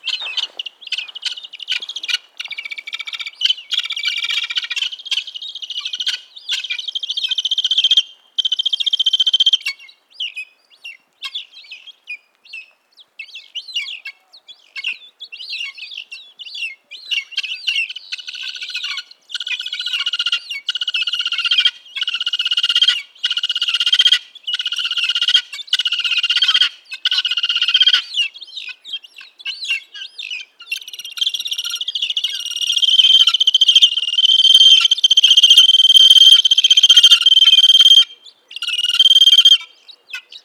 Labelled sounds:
Vulturine Guineafowl (Acryllium vulturinum)
- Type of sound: call, song
- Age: adult
- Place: Mpala Research Centre, Kenya
- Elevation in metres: 1700
- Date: 2022-08-26 16:30